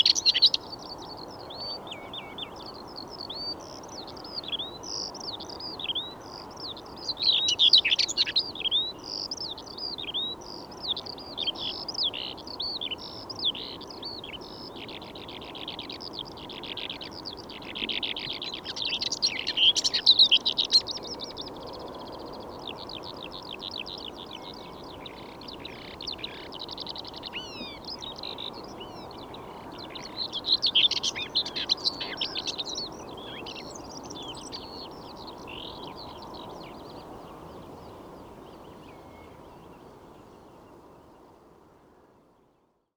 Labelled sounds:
Common Whitethroat (Curruca communis)
- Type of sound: song